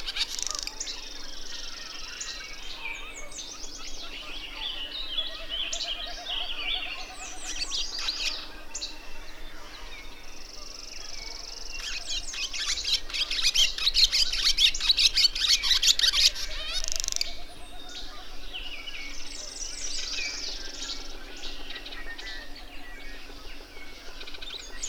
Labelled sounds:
Barn Swallow (Hirundo rustica)
- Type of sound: song